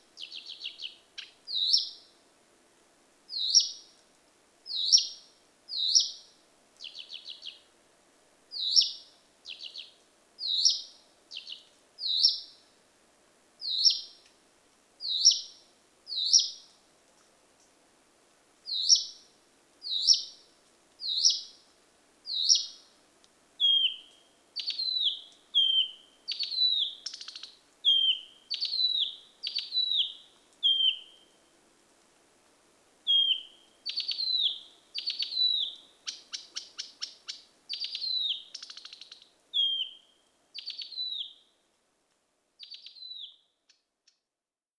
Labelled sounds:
Blyth's Reed Warbler (Acrocephalus dumetorum)